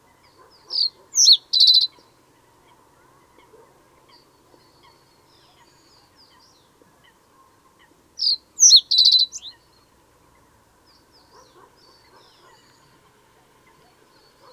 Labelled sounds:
Common Reed Bunting (Emberiza schoeniclus)
- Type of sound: song